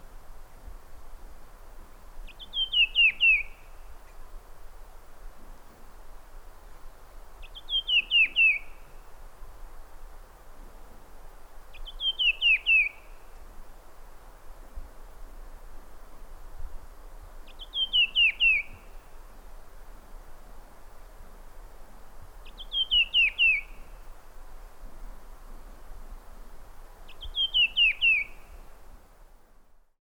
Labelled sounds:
Black-billed Peppershrike (Cyclarhis nigrirostris)
- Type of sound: song